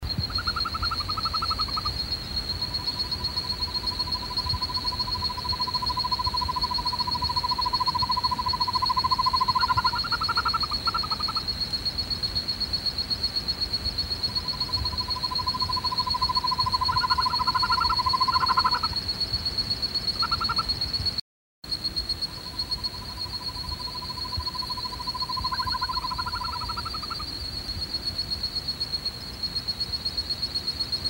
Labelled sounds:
Buff-fronted Owl (Aegolius harrisii)
- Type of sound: call, song, female calls, male song, after playback
- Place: evening Ecuador Azuay: upper Yunguilla Valley, Ecuador
- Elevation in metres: 1650
- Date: 2009-03-08